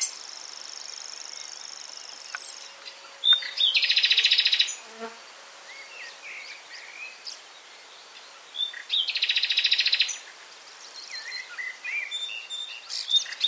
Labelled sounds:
Common Nightingale (Luscinia megarhynchos)
- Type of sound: song